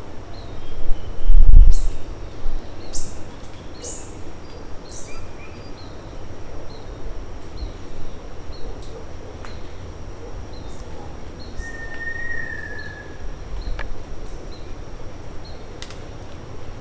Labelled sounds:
Little Tinamou (Crypturellus soui)
- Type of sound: song